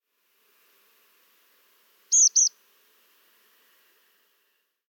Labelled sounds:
Tree Pipit (Anthus trivialis)
- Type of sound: nocturnal flight call
- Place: Bardanac (near Pessac), Gironde, Nouvelle-Aquitaine, France
- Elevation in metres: 30
- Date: 2021-08-23 03:00